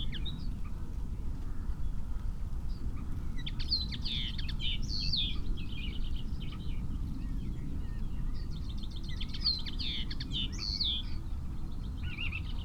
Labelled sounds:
Song Thrush (Turdus philomelos)
- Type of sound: song